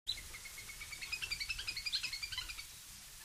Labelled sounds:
Little Grebe (Tachybaptus ruficollis)
- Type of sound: song
- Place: brazo del este, sevilla, andalucía, Spain
- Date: 2016-01-22